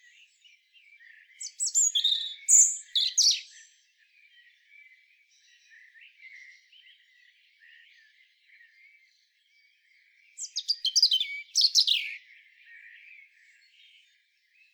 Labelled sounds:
European Robin (Erithacus rubecula)
- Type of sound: song